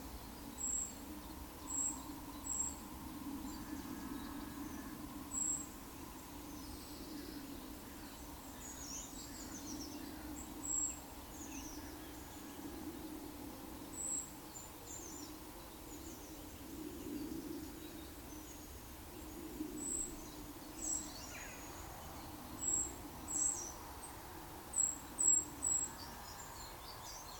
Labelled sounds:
Eurasian Treecreeper (Certhia familiaris)
- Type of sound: call
- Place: Lee Road, Cork, County Cork, Ireland
- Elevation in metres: 0
- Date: 2020-07-01 07:30